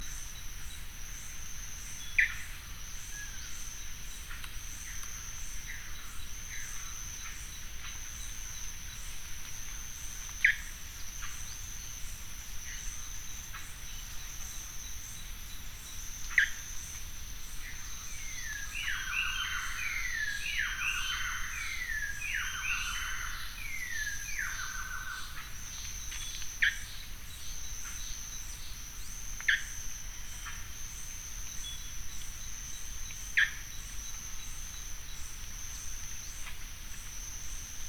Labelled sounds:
Black-chested Tyrant (Taeniotriccus andrei)
- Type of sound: call
- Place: Carajás, Salobo area, Pará, Brazil
- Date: 2005-01-12 10:00
- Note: ID certainty 100%. (Archiv. tape 352 side B track 29 seq. D)